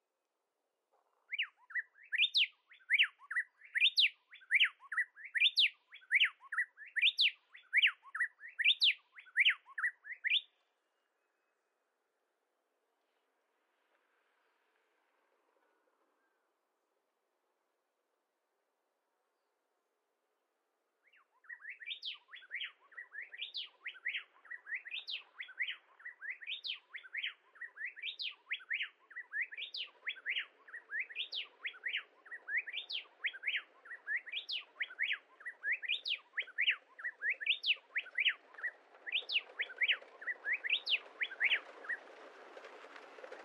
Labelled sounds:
Plain-tailed Wren (Pheugopedius euophrys)
- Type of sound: duet
- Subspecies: euophrys
- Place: Calacali (near Quito), Distrito Metropolitano de Quito, Pichincha, Ecuador
- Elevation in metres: 2800
- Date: 2016-01-26 09:00